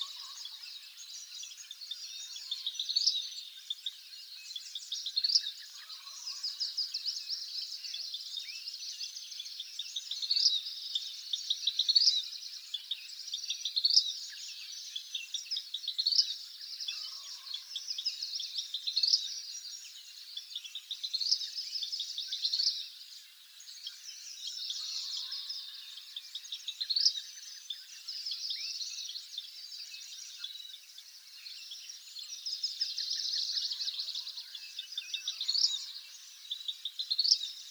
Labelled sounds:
Vermilion Flycatcher (Pyrocephalus obscurus)
- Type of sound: dawn song